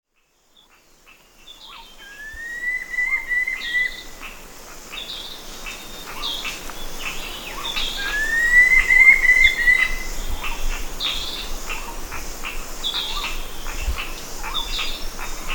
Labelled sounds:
Red-tailed Laughingthrush (Trochalopteron milnei)
- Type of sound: song
- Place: Lo Xo pass, Vietnam
- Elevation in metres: 1600